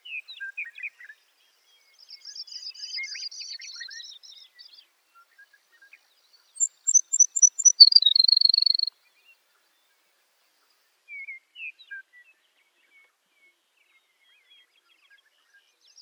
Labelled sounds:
Baird's Sparrow (Centronyx bairdii)
- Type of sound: song